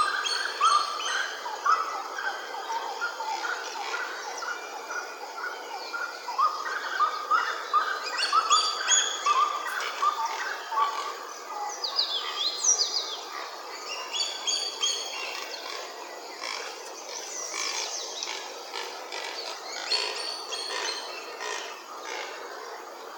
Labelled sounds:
Grey-cowled Wood Rail (Aramides cajaneus)
- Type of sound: song